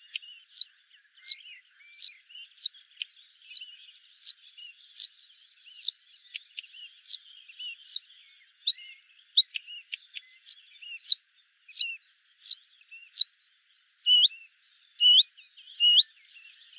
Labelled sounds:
Bluethroat (Luscinia svecica)
- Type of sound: alarm call